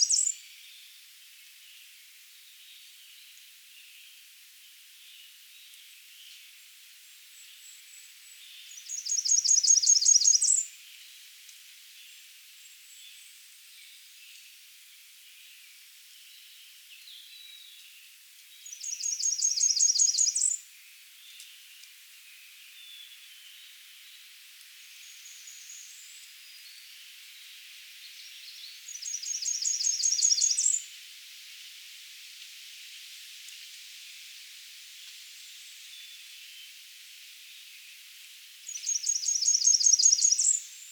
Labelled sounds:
Blackburnian Warbler (Setophaga fusca)
- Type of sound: song